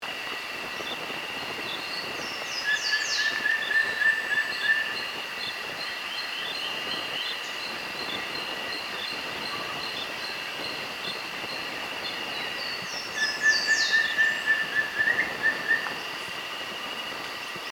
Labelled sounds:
Wing-barred Piprites (Piprites chloris)
- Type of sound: song
- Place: Cristalino Lodge-Serra Viewpoint, Alta Floresta, Mato Grosso, Brazil
- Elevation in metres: 320
- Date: 2018-08-27 07:30
- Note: About 80ft away on edge of terra firme and tropical deciduous forest